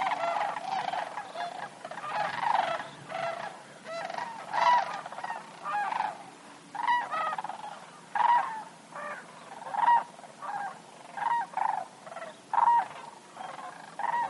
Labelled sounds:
Sandhill Crane (Antigone canadensis)
- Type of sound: call